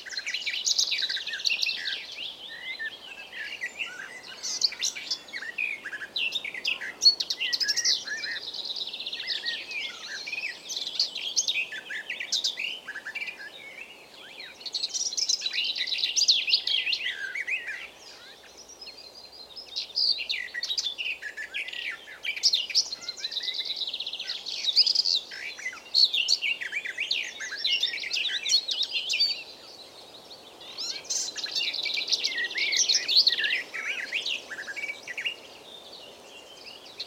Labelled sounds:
Garden Warbler (Sylvia borin)
- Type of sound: song